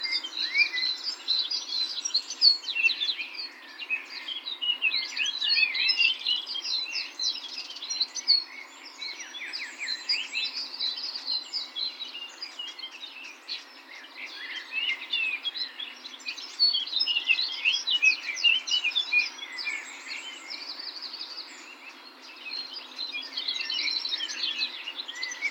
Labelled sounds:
European Goldfinch (Carduelis carduelis)